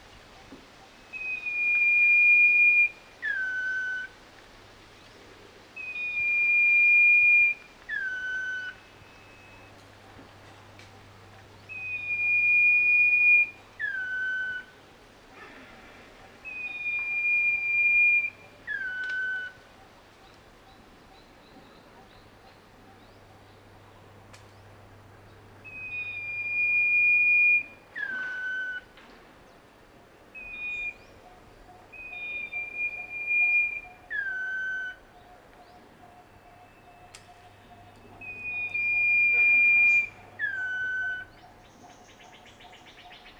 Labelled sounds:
Common Iora (Aegithina tiphia)
- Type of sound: song
- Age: adult
- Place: Petchaburi, Kaeng Krachan, Kum Nang Phaya Resort and environment, Thailand
- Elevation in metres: 220
- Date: 2023-02-08 15:44